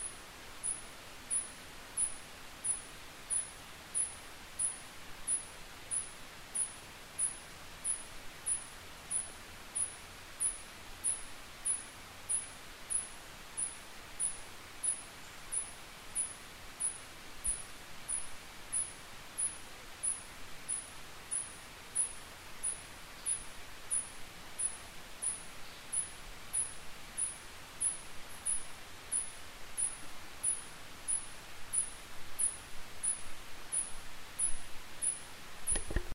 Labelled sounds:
Speckled Hummingbird (Adelomyia melanogenys)